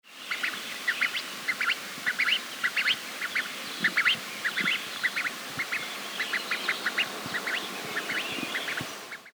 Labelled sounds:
Spur-winged Goose (Plectropterus gambensis)
- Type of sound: flight call
- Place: Clanwilliam, Cederberg, Western Cape, South Africa
- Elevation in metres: 800
- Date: 2017-07-01 06:30
- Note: A small group flying over a valley in the early morning - probably commuting between their roosting and feeding grounds